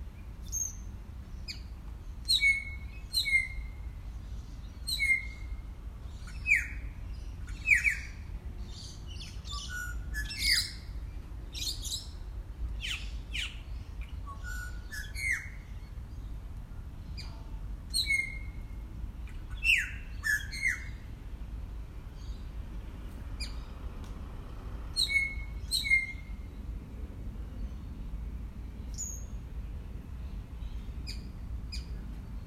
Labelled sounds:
Australasian Figbird (Sphecotheres vieilloti)
- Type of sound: call